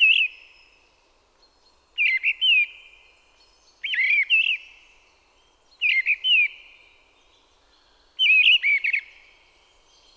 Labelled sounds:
Mistle Thrush (Turdus viscivorus)
- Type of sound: song